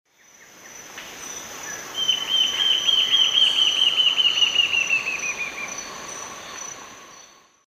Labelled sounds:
Duida Woodcreeper (Lepidocolaptes duidae)
- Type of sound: song
- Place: Pastaza: Kapawi area, left bank Río Pastaza, Ecuador
- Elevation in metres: 250